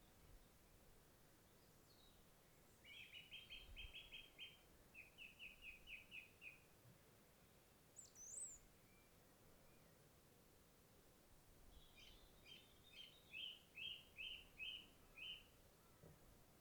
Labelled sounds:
Song Thrush (Turdus philomelos)